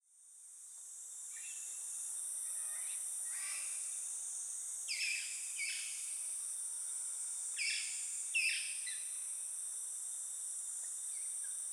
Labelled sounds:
Alexandrine Parakeet (Psittacula eupatria)
- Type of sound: call, flight call
- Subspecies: magnirostris
- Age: adult
- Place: Kalatang, South Andaman County, Andaman and Nicobar Islands, India
- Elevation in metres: 90
- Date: 2022-12-12 14:30